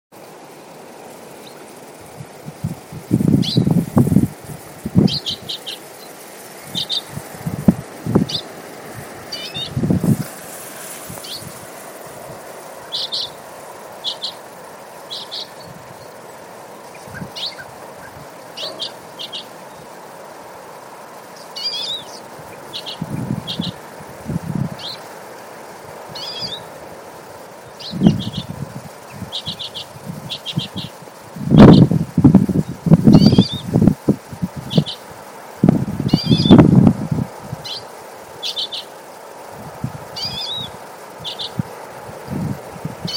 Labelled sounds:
Arctic Redpoll (Acanthis hornemanni)
- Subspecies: hornemanni
- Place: Norwick on Unst, United Kingdom
- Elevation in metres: 40
- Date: 2020-10-22 09:30